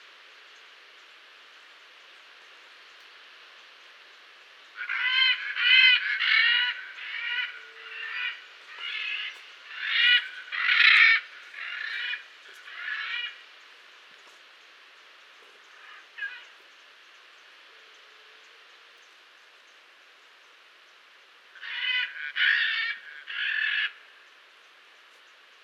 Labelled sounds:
Military Macaw (Ara militaris)
- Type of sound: call